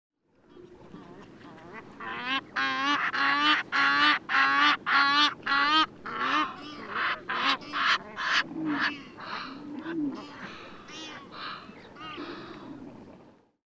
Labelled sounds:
Egyptian Goose (Alopochen aegyptiaca)
- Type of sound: call
- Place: Bishangari area, Lake Langano, Ethiopia
- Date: 2015-12-08 13:00
- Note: Calls during copulation